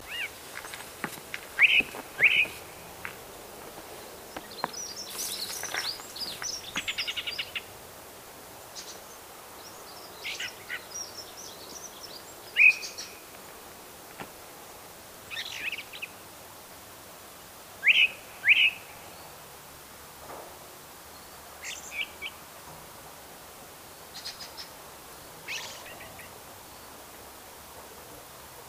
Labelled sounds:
Ring Ouzel (Turdus torquatus)
- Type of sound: song
- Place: Chartreuse mountains, France
- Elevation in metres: 1600
- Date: 2011-09-05 18:00